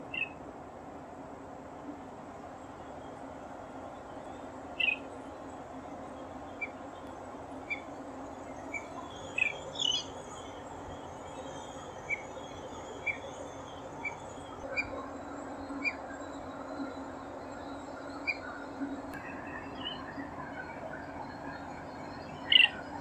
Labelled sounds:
White-throated Bee-eater (Merops albicollis)
- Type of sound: call, think this is a call
- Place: Djibouti Anchorage, Djibouti
- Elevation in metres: -10
- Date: 2018-10-13 07:00
- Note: My ZOOM H5 was in my room and I only had the phone as I had not expected any bird sound. Recorded with my LG Phone. High pass filter and nose reduction with Audacity to remove sound from a fan. I also removed my whistle. I was 50 cm from the bird but it kept quiet and I had to get it started by whistling ORIGINAL RECORDING including whistle And yes, the location is correct, in the middle of the sea. On a boat and I have two White-throated Bee-eaters chasing insects around the bridge. I came very close to them but noise from the engine fans and my real recorder in my room. But I´m happy with the recording